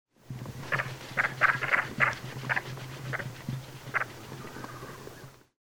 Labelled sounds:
Hartlaub's Spurfowl (Pternistis hartlaubi)
- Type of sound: call
- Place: Erongo Wilderness Lodge, Namibia
- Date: 2016-11-12 6:00